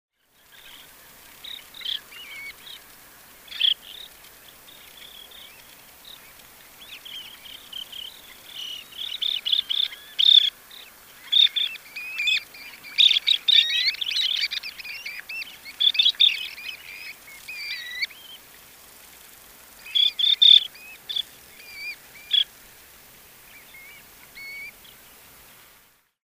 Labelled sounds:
Baird's Sandpiper (Calidris bairdii)
- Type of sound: call, flight call
- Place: Twin Lakes Golf Course, Willcox, Arizona, United States
- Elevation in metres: 1300
- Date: 2019-08-01 15:40